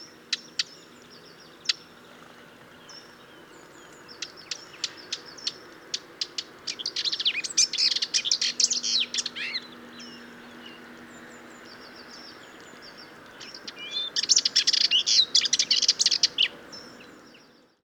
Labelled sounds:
Eastern Subalpine Warbler (Curruca cantillans)